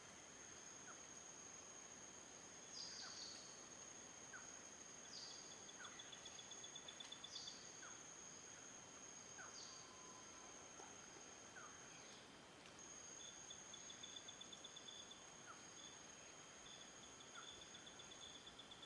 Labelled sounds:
White-shouldered Antshrike (Thamnophilus aethiops)
- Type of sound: call
- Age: adult
- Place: Trilha da castanheira - FLONA de Carajás, Brazil
- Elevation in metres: 700
- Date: 2023-09-10 8:21
- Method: in the hand